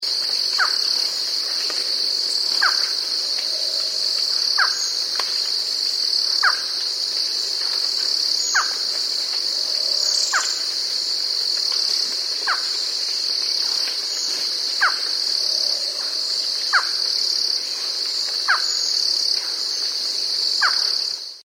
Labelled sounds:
White-shouldered Antshrike (Thamnophilus aethiops)
- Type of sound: call
- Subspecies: punctuliger
- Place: Borba, Amazonas, Brazil
- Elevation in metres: 30
- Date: 2004-08-11 11:23